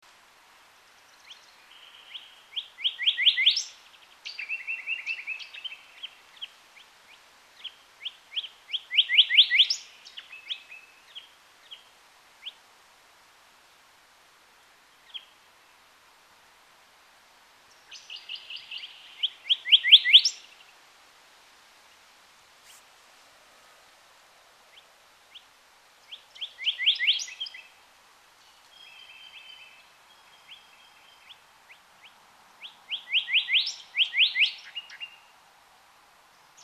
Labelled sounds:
Western Whistler (Pachycephala fuliginosa)
- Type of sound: song
- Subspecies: occidentalis
- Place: Narrogin, WA, Australia
- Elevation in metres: 350
- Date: 2009-10-20